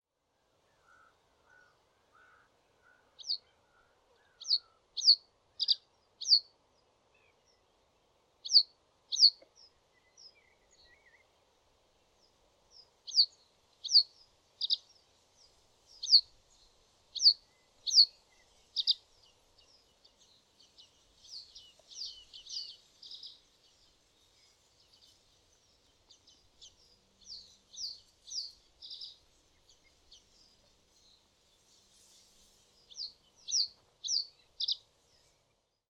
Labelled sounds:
Common Reed Bunting (Emberiza schoeniclus)
- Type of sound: song
- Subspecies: schoeniclus
- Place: Beijershamn, Öland, Sweden
- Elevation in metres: 0
- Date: 2022-06-06 14:30